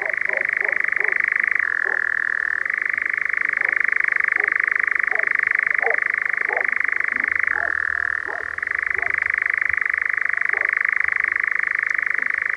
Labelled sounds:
European Nightjar (Caprimulgus europaeus)
- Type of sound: song